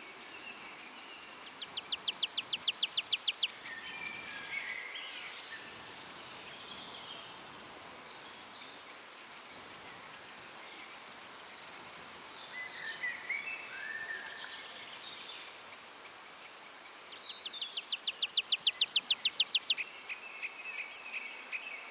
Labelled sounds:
Tree Pipit (Anthus trivialis)
- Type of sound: song